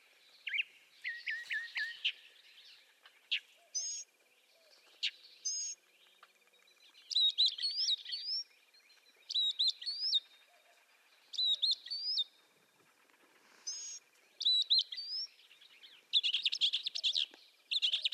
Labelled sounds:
Northern Mockingbird (Mimus polyglottos)
- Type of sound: song